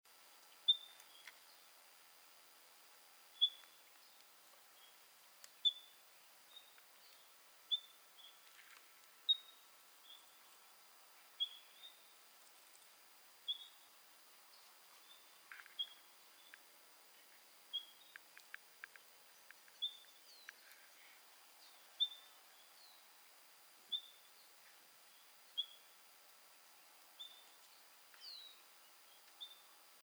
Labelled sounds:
Abert's Towhee (Melozone aberti)
- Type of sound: call
- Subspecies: dumeticola
- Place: Quigley Wildlife Management Area, Yuma County, Arizona, United States
- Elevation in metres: 100
- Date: 2010-09-27 06:49
- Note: 2nd cut of this individual